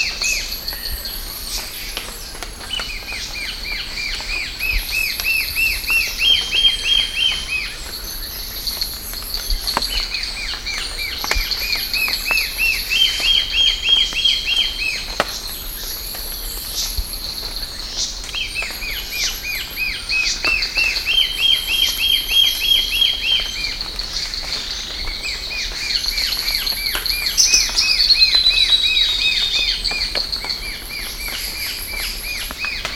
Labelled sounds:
Rufous-breasted Leaftosser (Sclerurus scansor)
- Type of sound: song